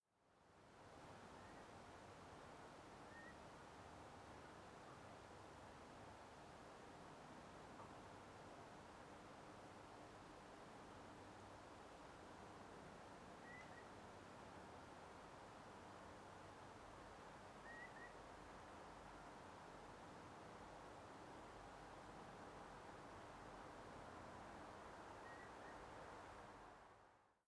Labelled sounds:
Eurasian Curlew (Numenius arquata)
- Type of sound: flight call
- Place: Tartu, Tartu City, Tartu maakond, Estonia
- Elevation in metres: 70
- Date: 2019-08-01 00:30